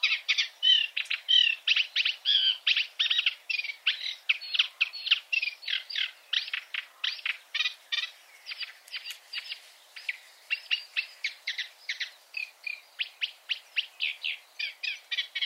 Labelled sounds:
Eurasian Reed Warbler (Acrocephalus scirpaceus)
- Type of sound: song